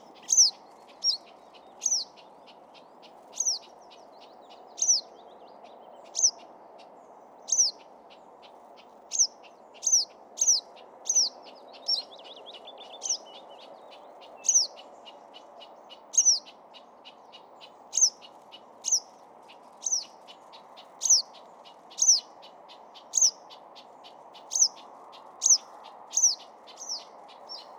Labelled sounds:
Western Yellow Wagtail (Motacilla flava)
- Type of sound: alarm call, call
- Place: Ekmans, Umeå, Västerbottens län, Sweden
- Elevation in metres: 10
- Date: 2017-07-07 08:30